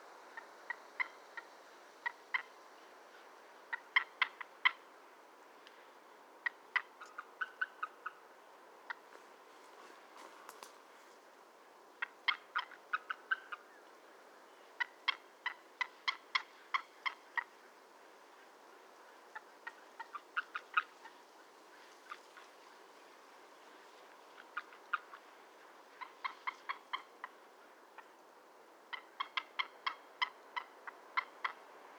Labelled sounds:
White-tailed Eagle (Haliaeetus albicilla)
- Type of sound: alarm call